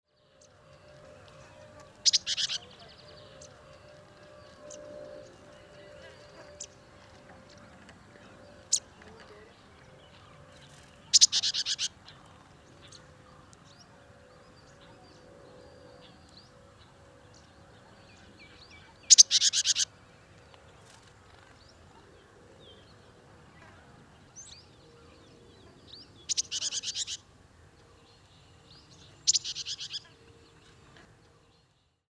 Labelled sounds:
Cinereous Tit (Parus cinereus)